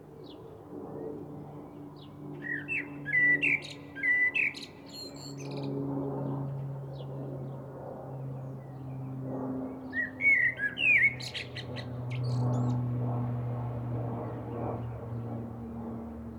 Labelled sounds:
Common Blackbird (Turdus merula)
- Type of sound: song